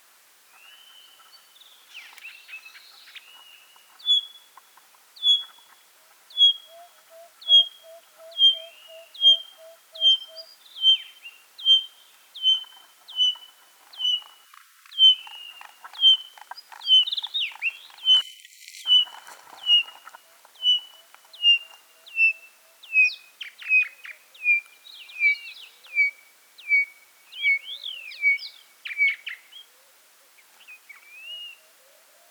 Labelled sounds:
Pririt Batis (Batis pririt)
- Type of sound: song